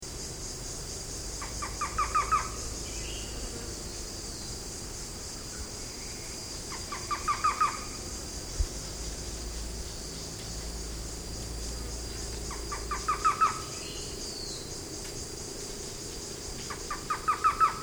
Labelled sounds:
Orange-breasted Trogon (Harpactes oreskios)
- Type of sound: song
- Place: Ban Bang Thieo, Khao Nor Chuchi, Krabi, Thailand
- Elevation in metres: 80
- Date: 2002-04-10